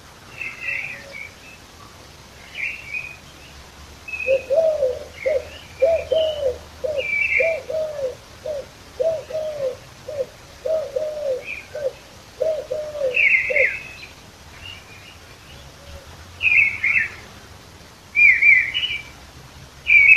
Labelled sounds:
Eurasian Collared Dove (Streptopelia decaocto)